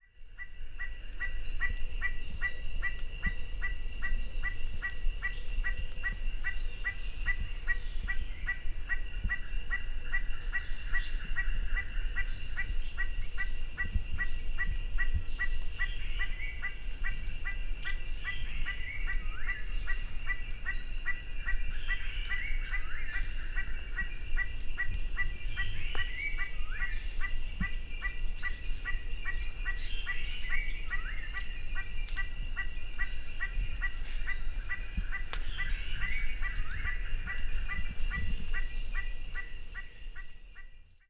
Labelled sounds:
West African Wattle-eye (Platysteira hormophora)
- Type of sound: call
- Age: adult
- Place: Bobiri Butterfly Reserve, Ghana
- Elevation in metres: 240
- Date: 2023-11-18 08:00
- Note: Call (song?) from dense cover close to main path; not seen. I believe this to be West African White-eye but the recording does not (quite) match others in the XC collection. Comments or corrections welcome